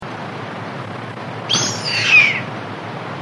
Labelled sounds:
Yellow-headed Caracara (Milvago chimachima)
- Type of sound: call
- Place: General location in Beni department, Beni, Bolivia
- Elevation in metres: 125
- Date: 1998-06-17 14:21